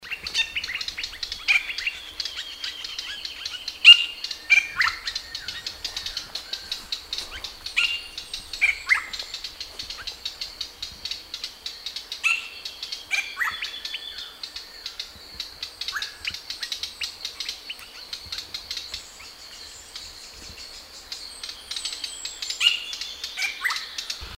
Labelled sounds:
Crested Drongo (Dicrurus forficatus)
- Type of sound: call
- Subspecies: forficatus
- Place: Ranomafana National Park, Fianarantsoa, Madagascar
- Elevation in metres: 1100
- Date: 2013-12-21 08:30